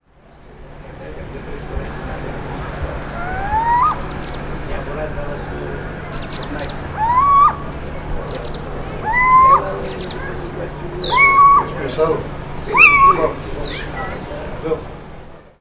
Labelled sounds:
Little Owl (Athene noctua)
- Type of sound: call
- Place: Rodopi, East Macedonia and Thrace, Decentralized Administration of Macedonia and Thrace, Greece
- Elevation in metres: 20
- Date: 2017-07-08 20:30